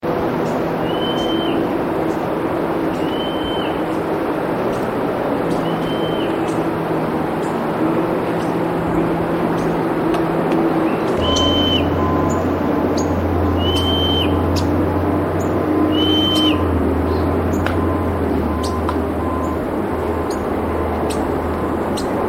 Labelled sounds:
Brehm's Tiger Parrot (Psittacella brehmii)
- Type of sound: song
- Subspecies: intermixta
- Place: Tembagapura, Freeport, Papua, Indonesia
- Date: 2002-04-17 07:37